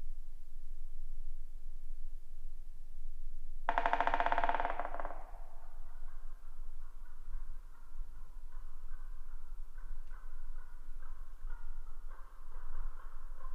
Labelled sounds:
White-backed Woodpecker (Dendrocopos leucotos)
- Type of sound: drumming